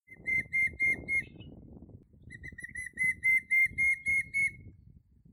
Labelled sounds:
Pallid Cuckoo (Cacomantis pallidus)
- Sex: male
- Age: adult
- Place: Kalbarri, Shire of Northampton, Western Australia, Australia
- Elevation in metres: 30
- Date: 2020-07-22 15:30
- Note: Adult male Pallid Cuckoo calling from exposed branch near the top of a tree. Recording length modified, long gap of background noise removed between two calls. The two calls are audible in the recording. Clear weather, sunny, minimal (if any) cloud cover